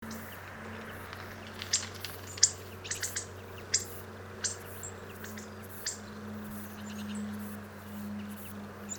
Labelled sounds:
Hawfinch (Coccothraustes coccothraustes)
- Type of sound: alarm call
- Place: Val-Maravel, Drome, Rhone-Alpes, France
- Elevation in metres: 1100
- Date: 2013-11-01 10:00